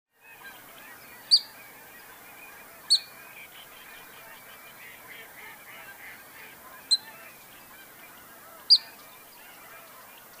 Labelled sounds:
Black Phoebe (Sayornis nigricans)
- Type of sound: call
- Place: Vendel Road, Salton Sea NWR, Brawley, Imperial County, California, United States
- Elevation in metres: -70
- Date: 2017-12-31 09:07